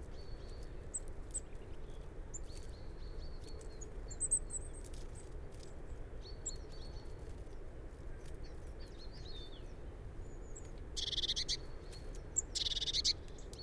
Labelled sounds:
Eurasian Blue Tit (Cyanistes caeruleus)
- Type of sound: call